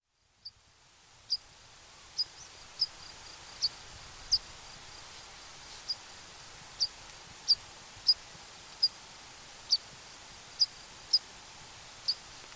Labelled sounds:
Water Pipit (Anthus spinoletta)
- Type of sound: alarm call
- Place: Monte Girella, TE, Italy
- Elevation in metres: 1600
- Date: 2018-07-14 12:30
- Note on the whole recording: Alarming with freshly fledged youngster in the surroundings